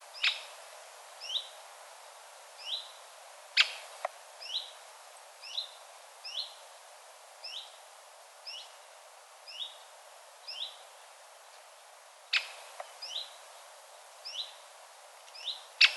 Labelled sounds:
Great Spotted Woodpecker (Dendrocopos major)
- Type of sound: call
- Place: Augsburg, Siebentischwald, Nördl. Schiessplatzheide, Germany
- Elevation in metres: 500
- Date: 2014-08-28 09:00
- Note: in mixed forest with bushes - this is at a little heath